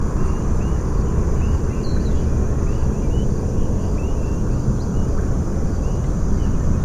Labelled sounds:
Swainson's Thrush (Catharus ustulatus)
- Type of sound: flight call
- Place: Minatitlan, refineria de SAnta Alejandrina, Veracruz, Mexico
- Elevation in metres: 40
- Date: 2016-04-18 06:00